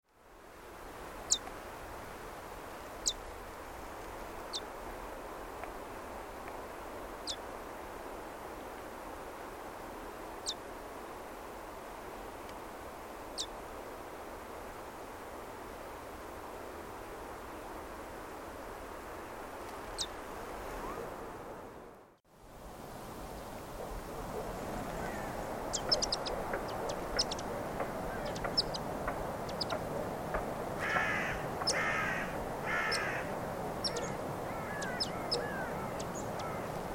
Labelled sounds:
Zitting Cisticola (Cisticola juncidis)
- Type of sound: call
- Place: Chaira trasduna, Artes, Ribeira Galicia, Spain
- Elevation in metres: 10
- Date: 2021-12-05 18:00
- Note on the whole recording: Diferent calls at dusk